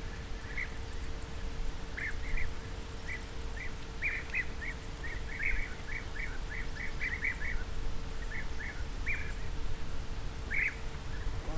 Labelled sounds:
European Bee-eater (Merops apiaster)
- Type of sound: call